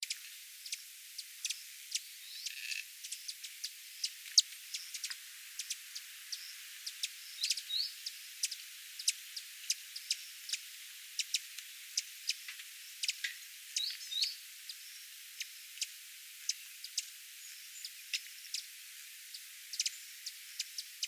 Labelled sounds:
Lucifer Sheartail (Calothorax lucifer)
- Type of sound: call
- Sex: male
- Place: Terlingua, Brewster County, Texas, United States
- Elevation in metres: 900
- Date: 2015-03-26 12:30